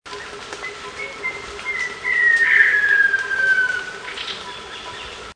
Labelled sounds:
Red-tailed Bristlebill (Bleda syndactylus)
- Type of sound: song
- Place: Kibale Forest National Park, Bunyoro, Uganda
- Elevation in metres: 1300
- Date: 2012-08-31 08:45